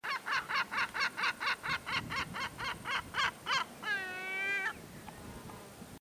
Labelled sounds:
Yellow-legged Gull (Larus michahellis)
- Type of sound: flight call
- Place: Brac, Postira env., Croatia
- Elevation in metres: 140
- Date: 2019-06-20 18:35
- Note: Large flocks of L. michahellis gather inland in olive grooves to feed on a species of locust which occured in masses at this time. Sounds refer to birds arriving or leaving this sites